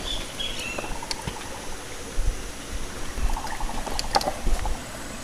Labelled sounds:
Green Ibis (Mesembrinibis cayennensis)
- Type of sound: song
- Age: juvenile
- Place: Fazenda São Miguel, Itajá, Goiás, Brazil
- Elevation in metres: 550
- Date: 2024-01-19 16:13
- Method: in the hand